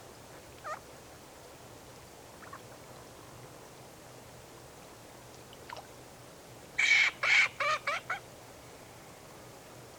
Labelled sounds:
Eurasian Teal (Anas crecca)
- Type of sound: call
- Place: Plougastel-Daoulas, Finistère, Bretagne, France
- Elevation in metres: 10
- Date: 2021-01-07 04:28
- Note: Alternate call. Soundtrap